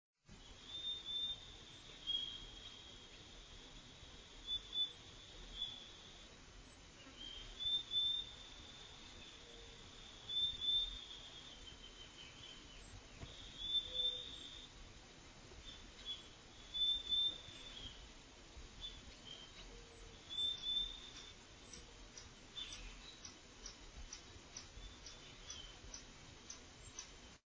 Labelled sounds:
Trinidad Euphonia (Euphonia trinitatis)
- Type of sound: call
- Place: Hato La Hidra, Las Vegas, Cojedes 9.21, -68.32, Venezuela
- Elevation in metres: 110
- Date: 2004-02-14 08:00